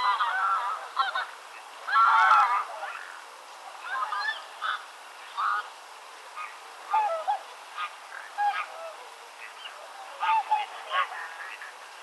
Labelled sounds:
Whooper Swan (Cygnus cygnus)